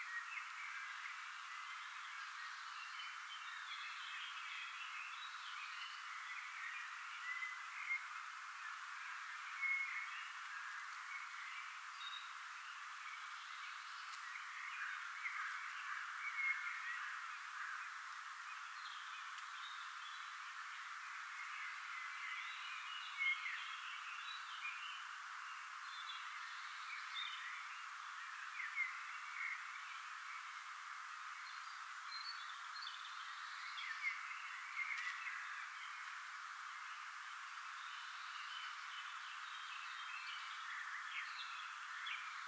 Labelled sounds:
Song Thrush (Turdus philomelos)
- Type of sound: song